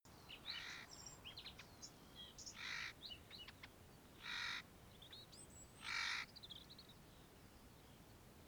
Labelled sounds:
Eurasian Jay (Garrulus glandarius)
- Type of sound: flight call
- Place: Gmina Góra (near Radosław), górowski, Dolnośląskie, Poland
- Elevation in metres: 80
- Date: 2021-04-04 07:30
- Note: Large meadow complex in small river valley. Recorder Zoom H1N. No edit